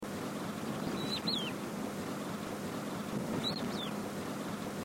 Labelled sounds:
Thekla's Lark (Galerida theklae)
- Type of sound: call
- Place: Belchite, Spain
- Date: 2012-01-03